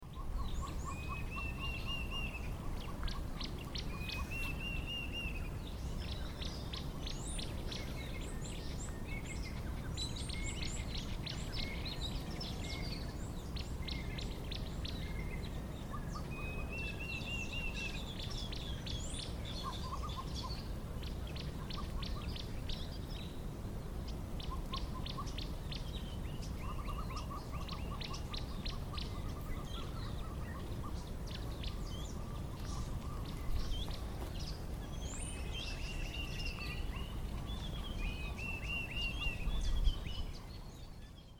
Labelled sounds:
Diederik Cuckoo (Chrysococcyx caprius)
- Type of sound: Song
- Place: Forêt de Bängr-Weoogo, Ouagadougou, Burkina Faso
- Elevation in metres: 280
- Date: 2010-05-23 09:00